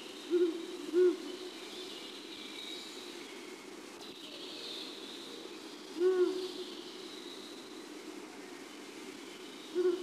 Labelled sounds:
Ural Owl (Strix uralensis)
- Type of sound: call